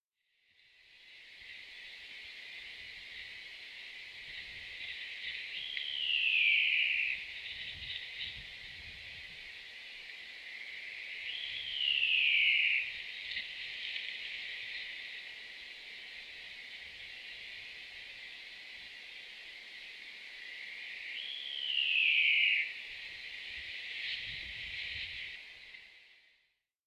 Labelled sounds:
Swallow-tailed Nightjar (Uropsalis segmentata)
- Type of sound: song
- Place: Manu road high, Peru
- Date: 2009-07-19 05:00
- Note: ID certainty 100%. (Archiv. tape 541 side A track 34 seq. A)